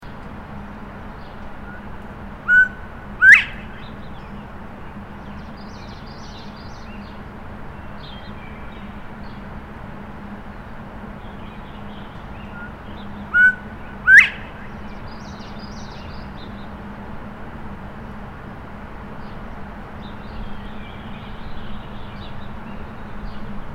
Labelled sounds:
Northern Bobwhite (Colinus virginianus)
- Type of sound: song
- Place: East Boulder Rec Center, Boulder, Boulder County, Colorado, United States
- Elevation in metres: 1600
- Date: 2013-06-13 06:51
- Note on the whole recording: Same recording session as XC172967. Bird singing typical song and moving around low shrubs in rec center parking lot